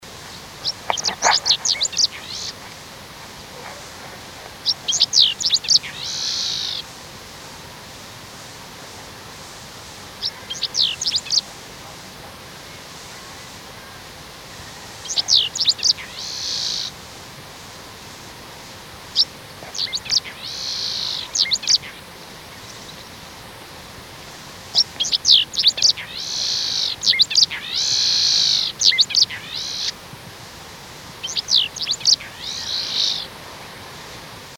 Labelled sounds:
Correndera Pipit (Anthus correndera)
- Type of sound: song
- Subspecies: calcaratus
- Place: Cusco: Laguna Pampamarca (Tungasuca), Peru
- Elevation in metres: 3700
- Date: 1983-12-15